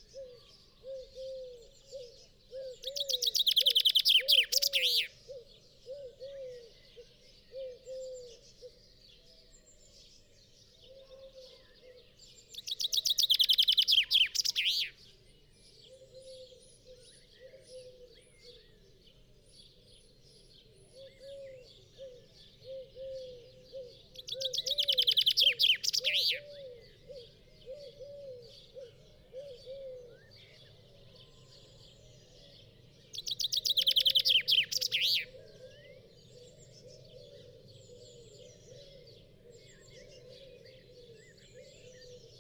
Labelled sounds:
Eurasian Blue Tit (Cyanistes caeruleus)
- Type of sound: song